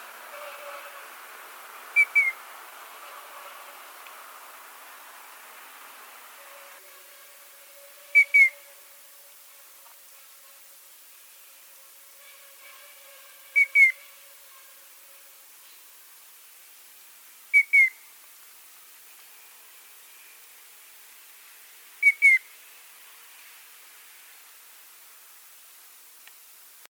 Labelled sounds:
Bolivian Antpitta (Grallaria cochabambae)
- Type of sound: song